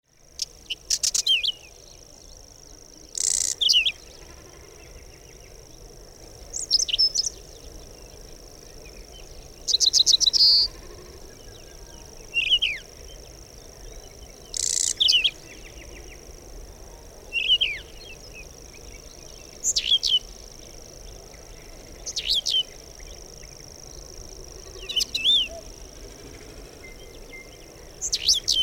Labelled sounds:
Whinchat (Saxicola rubetra)
- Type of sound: song
- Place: Klosterkær, Skanderborg, Horsens Municipality, Central Denmark Region, Denmark
- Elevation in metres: 20
- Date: 1985-05-27 02:30